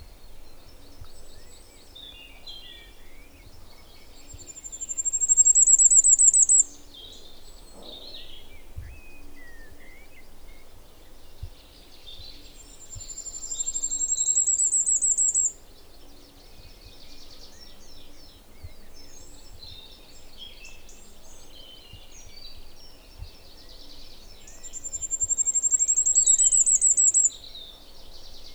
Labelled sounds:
Common Firecrest (Regulus ignicapilla)
- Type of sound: song